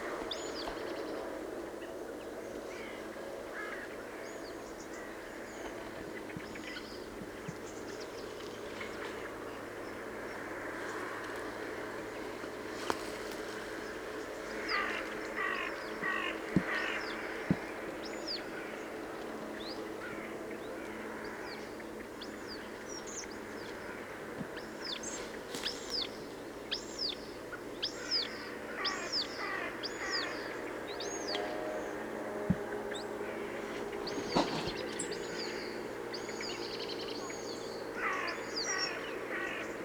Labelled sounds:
Western Marsh Harrier (Circus aeruginosus)
- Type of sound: flight call
- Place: Armorique Natural Regional Park (near Ouessant), Finistère, Bretagne, France
- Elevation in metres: 30
- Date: 2018-11-02 09:00